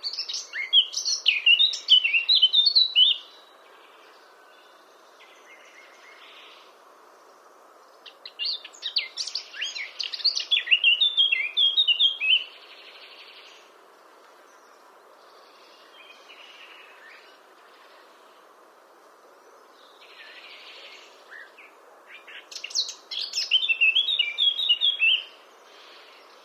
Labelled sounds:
Eurasian Blackcap (Sylvia atricapilla)
- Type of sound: song